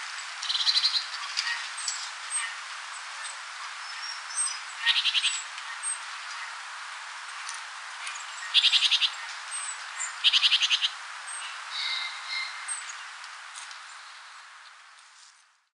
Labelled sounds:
Great Tit (Parus major)
- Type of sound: call